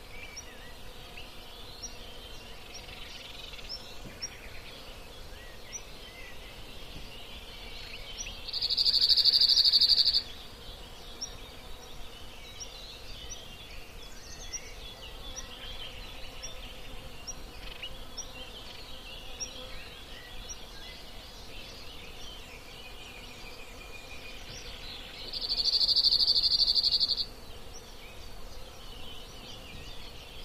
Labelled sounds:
Cirl Bunting (Emberiza cirlus)
- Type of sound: song